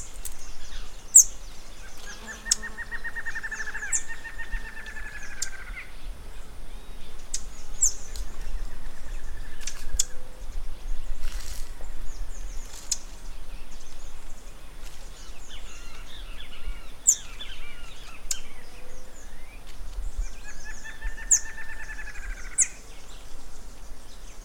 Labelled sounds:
Yellow-backed Tanager (Hemithraupis flavicollis)
- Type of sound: call